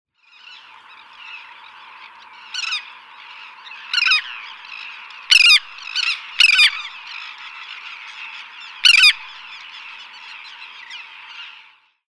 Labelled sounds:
Elegant Tern (Thalasseus elegans)
- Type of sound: flight call
- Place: Bolsa Chica Ecological Preserve, Huntington Beach, Orange County, California, United States
- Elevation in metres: 0
- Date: 2015-04-07 07:21
- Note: terns flew over with second tern responding once to first tern